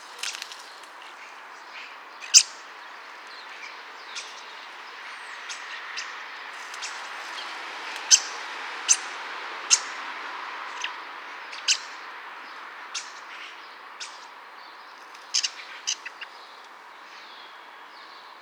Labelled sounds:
Common Starling (Sturnus vulgaris)